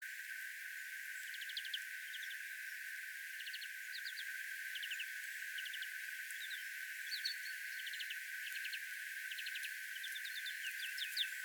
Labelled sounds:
European Greenfinch (Chloris chloris)
- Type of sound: song
- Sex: male
- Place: Cheboksary, gorod Cheboksary, Республика Чувашская - Чувашия, Russian Federation
- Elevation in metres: 190
- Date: 2014-03-25 16:00